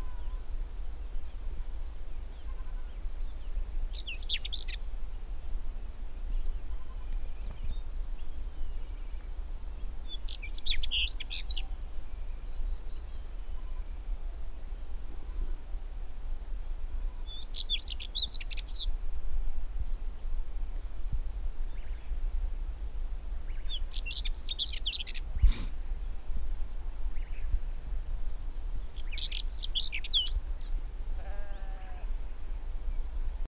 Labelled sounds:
African Stonechat (Saxicola torquatus)
- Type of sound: song